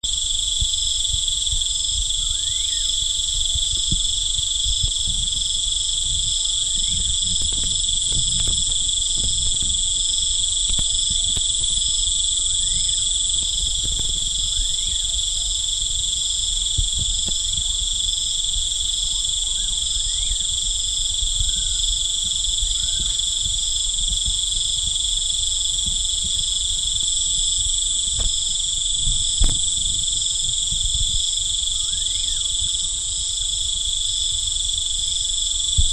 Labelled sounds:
Pauraque (Nyctidromus albicollis)
- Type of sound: song
- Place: Puerto Lopez, Rio Humea (meta), Colombia
- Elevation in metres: 102
- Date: 2010-10-07 20:21